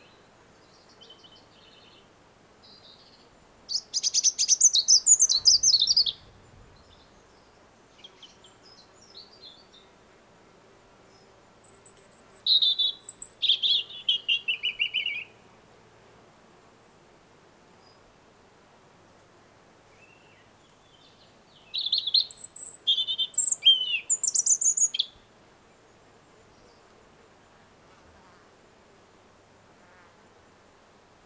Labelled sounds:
European Robin (Erithacus rubecula)
- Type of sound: song